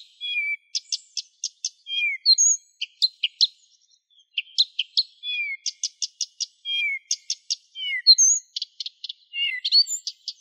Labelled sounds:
Blyth's Reed Warbler (Acrocephalus dumetorum)
- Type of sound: song